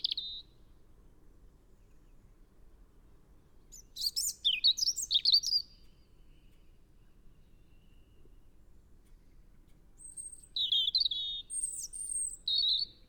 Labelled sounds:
European Robin (Erithacus rubecula)
- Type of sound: song